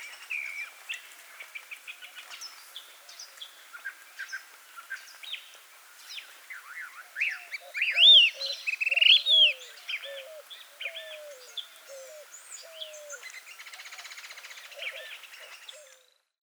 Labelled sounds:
Pileated Flycatcher (Xenotriccus mexicanus)
- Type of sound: song